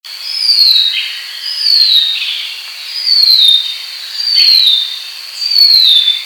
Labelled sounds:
Spot-throat (Modulatrix stictigula)
- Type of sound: call
- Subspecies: pressa
- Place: Nyumbanitu, Udzungwa Mts, Iringa Region, Tanzania
- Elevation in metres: 1720
- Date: 1992-03-24 06:26
- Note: The second (at least) type of call - this possible the most common